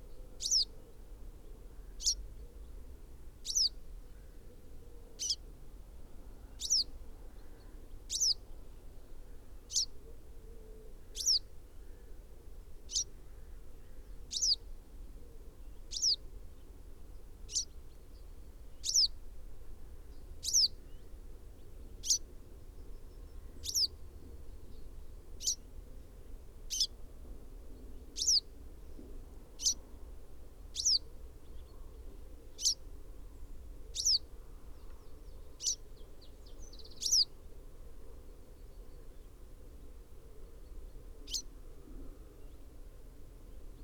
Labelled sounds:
Western Yellow Wagtail (Motacilla flava)